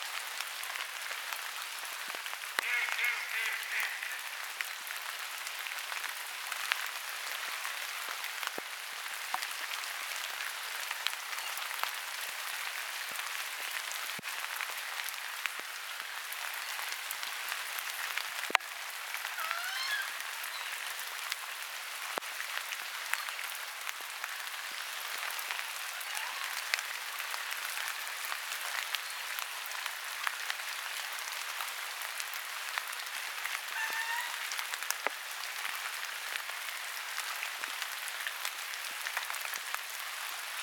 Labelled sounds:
Wood Duck (Aix sponsa)
- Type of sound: call